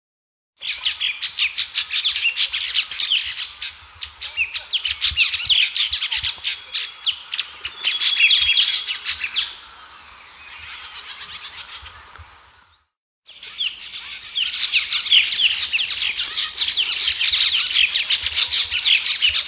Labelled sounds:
Ashy Drongo (Dicrurus leucophaeus)
- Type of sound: call, song
- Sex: male
- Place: Nobding camp, Pele La, Bhutan
- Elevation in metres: 3400
- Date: 1994-05-03 09:00
- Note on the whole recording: This recording illustrates two presumably male Ashy Drongos calling and displaying for an attendant female. I am reasonably sure that the constant call in Cut 3 is Common Cuckoo albeit one with a head cold